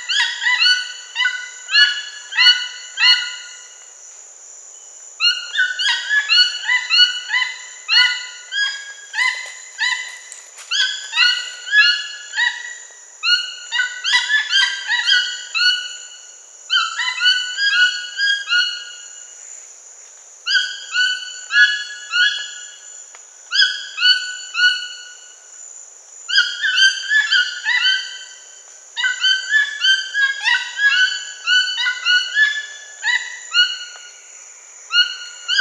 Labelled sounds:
White-throated Toucan (Ramphastos tucanus)
- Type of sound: song